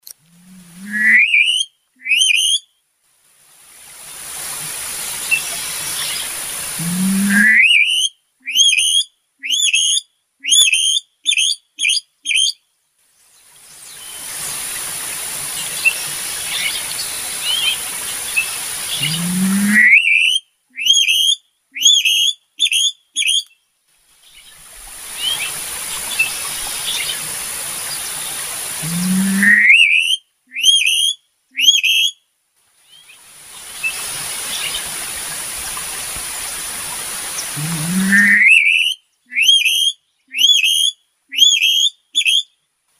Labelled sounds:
Plumbeous Rail (Pardirallus sanguinolentus)
- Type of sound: call
- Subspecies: landbecki
- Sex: male
- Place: Valle del Encanto, IV Región, Chile
- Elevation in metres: 600
- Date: 2008-08-15 11:00
- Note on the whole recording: Chilean name: Pidén